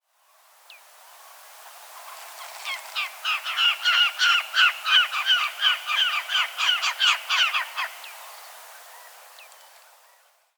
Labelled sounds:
Chimango Caracara (Milvago chimango)
- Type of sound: call, duet, flight call
- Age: adult
- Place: Quebrada del Cepillo, Chile
- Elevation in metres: 220
- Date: 2020-10-17 11:30
- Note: ZOOM0009_Tr1 - Tiuque.WAV